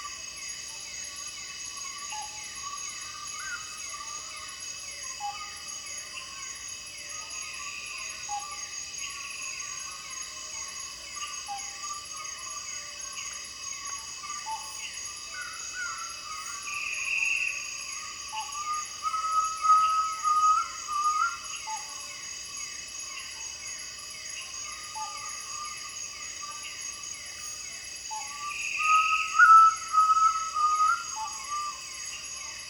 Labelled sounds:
Oriental Bay Owl (Phodilus badius)
- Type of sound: song